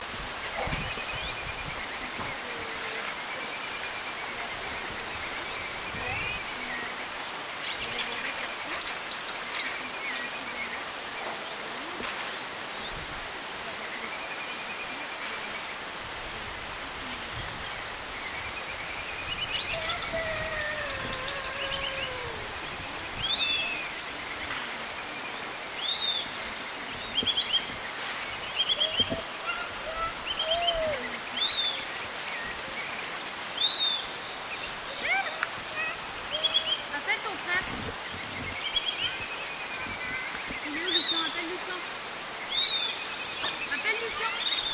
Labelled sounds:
Green-tailed Goldenthroat (Polytmus theresiae)
- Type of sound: song
- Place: Roura, Beauséjour, French Guiana
- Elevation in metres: 110
- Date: 2019-04-27 17:00